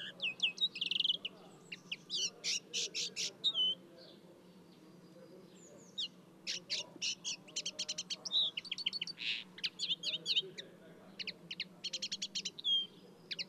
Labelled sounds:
Common Linnet (Linaria cannabina)
- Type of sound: song